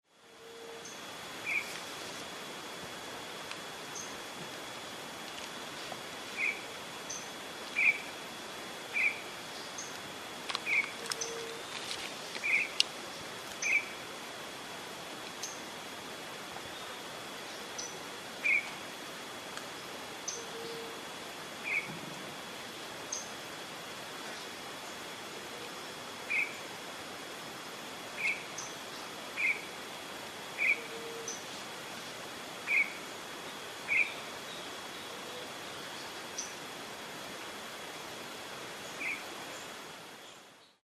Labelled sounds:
White-edged Oriole (Icterus graceannae)
- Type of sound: song
- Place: Reserva Natural La Ceiba (Zapotillo - Loja) El Oro de Pilares, Ecuador
- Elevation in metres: 380
- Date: 2015-08-05 08:00